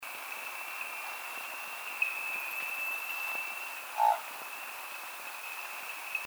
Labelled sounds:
Long-whiskered Owlet (Xenoglaux loweryi)
- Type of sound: song
- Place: Camp Utter Solitude, Bosque de Proteccion Alto Mayo, San Martin dept., Peru
- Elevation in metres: 2400
- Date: 2002-07-25 19:00
- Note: One natural song from an unseen bird (at the time, we hadn't yet discovered the song of the species). Vocalization was given from very near me in stunted (canopy <4m) subtropical forest near ridgetop by the net where we'd netted a pair of Xenoglaux (and where I saw the silhouette of a likely Xenoglaux a week earlier). Naturally, this vocalization was given about once every 5 or 10 minutes (so it was lucky I captured this example on tape), and at one point I heard two individuals vocalizing. The source of this sound seemed to move, but did not seem to respond noticeably to playback